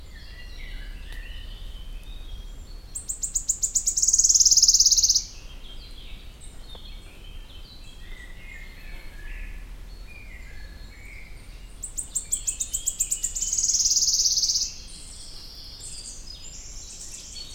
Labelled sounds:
Wood Warbler (Phylloscopus sibilatrix)
- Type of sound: song
- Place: Rudava, Teplica, Slovakia
- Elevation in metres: 178
- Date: 2012-06-19 10:40